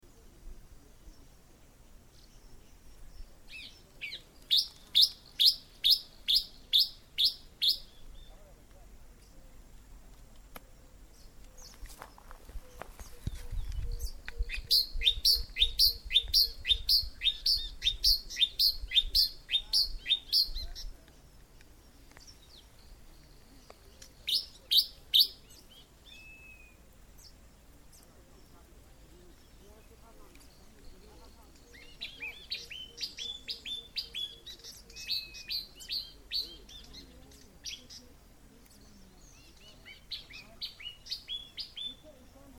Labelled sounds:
Red-faced Cisticola (Cisticola erythrops)
- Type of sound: song
- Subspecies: sylvia
- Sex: female, male
- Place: Akagera swamp, Gashora, Bugesera, Rwanda
- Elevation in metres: 1330
- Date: 2010-07-10 10:45
- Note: Pair (duet song)